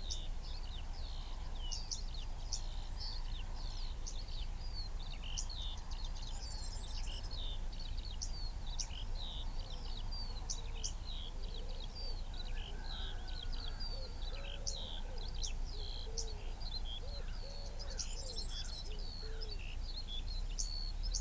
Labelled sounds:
Corn Bunting (Emberiza calandra)